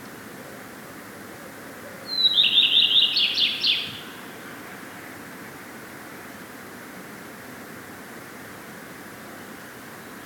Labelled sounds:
Common Redstart (Phoenicurus phoenicurus)
- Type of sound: song